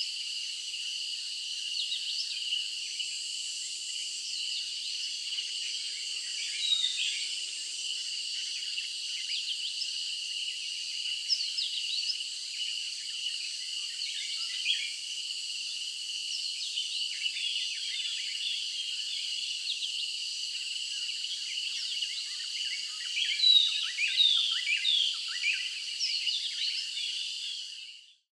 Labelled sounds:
Ashy Flycatcher (Muscicapa caerulescens)
- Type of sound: song